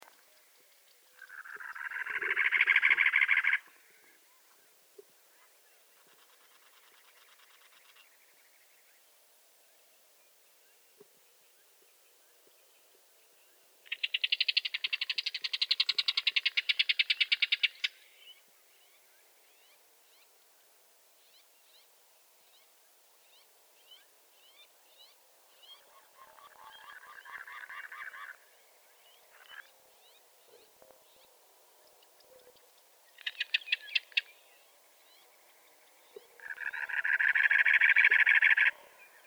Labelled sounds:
Cactus Wren (Campylorhynchus brunneicapillus)
- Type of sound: call, song
- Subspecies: sandiegensis
- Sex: female, male
- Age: adult, juvenile
- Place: W of San Matias, Baja California, Mexico
- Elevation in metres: 900
- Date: 2021-05-20 06:25
- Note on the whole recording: the secondary bird of prior recording, now the pair mixing song and calls while foraging; loud car on distant highway; subspecies based on Rea & Weaver 1990; interval shortened at 4:24, 5:12, 5:45, 6:11, 8:28; it is a family group of four; No 1 in the background; this is West of San Matias in V de la Trinidad drainage